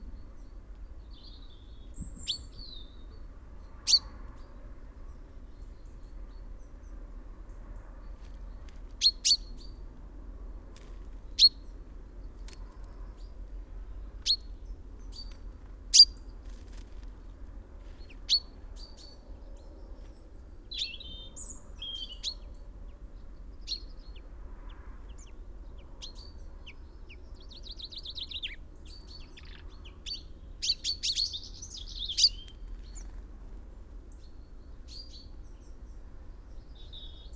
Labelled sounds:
Common Chaffinch (Fringilla coelebs)
- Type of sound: call, song
- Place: Ryedale District (near West Lutton), North Yorkshire, England, United Kingdom
- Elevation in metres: 100
- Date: 2015-02-17 07:45